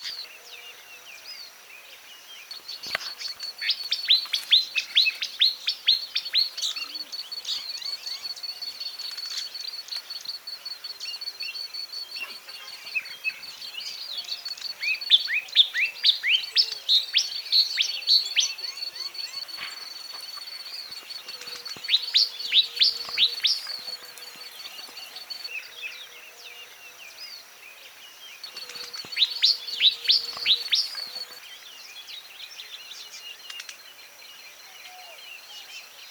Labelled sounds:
Red-faced Cisticola (Cisticola erythrops)
- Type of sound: call
- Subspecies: sylvia
- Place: Buliisa (near Nyabyeya), Masindi, Western Region, Uganda
- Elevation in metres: 1000
- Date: 2018-07-27 07:00
- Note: Natural calls from single individual in bushes near road, perched about 2 meters above ground. Call is similar to XC276772 recording